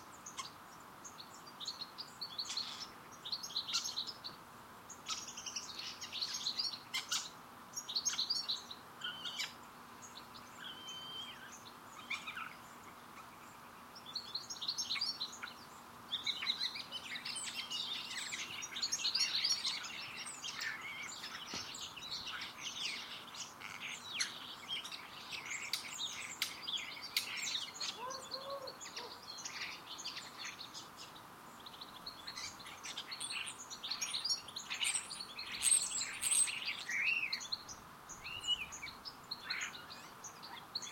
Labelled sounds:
Common Starling (Sturnus vulgaris)